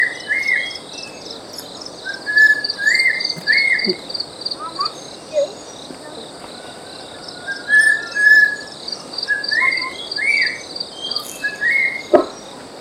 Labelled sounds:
Crested Serpent Eagle (Spilornis cheela)
- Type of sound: call, flight call
- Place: Rhenak, East Sikkim, Sikkim, India
- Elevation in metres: 1100
- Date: 2019-09-28 07:04